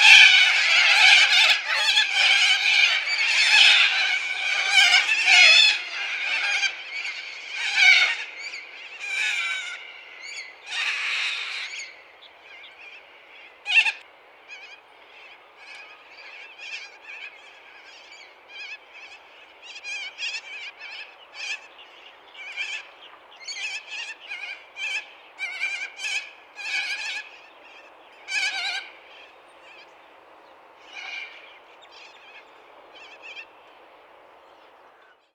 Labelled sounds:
Little Corella (Cacatua sanguinea)